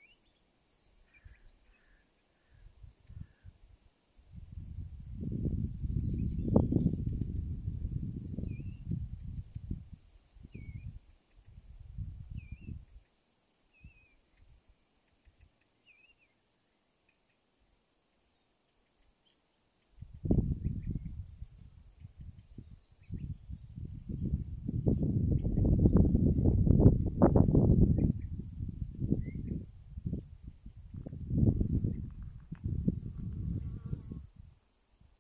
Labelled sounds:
Blyth's Reed Warbler (Acrocephalus dumetorum)
- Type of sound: subsong